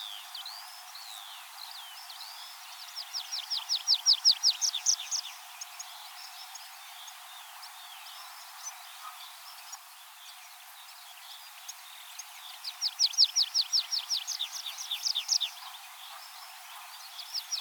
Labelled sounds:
Tree Pipit (Anthus trivialis)
- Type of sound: song